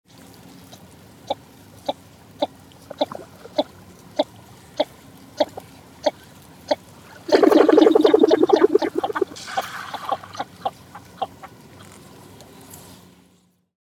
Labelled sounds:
Northern Shoveler (Spatula clypeata)
- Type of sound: call, song
- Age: adult
- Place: powiat grodziski, Mazowieckie, Poland
- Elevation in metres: 110
- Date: 2021-04-27 12:00